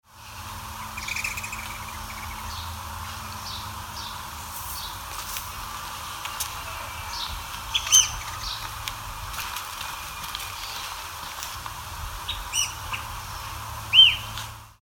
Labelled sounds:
Chilean Elaenia (Elaenia chilensis)
- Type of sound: call, duet, song
- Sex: female, male
- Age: adult
- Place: PD1309-Luis Valenzuela / Esq. Arturo Gordon (near Macul), Santiago, Región Metropolitana, Chile
- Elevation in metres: 550
- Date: 2019-10-22 11:00
- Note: Vocalización emitida en proceso de corteo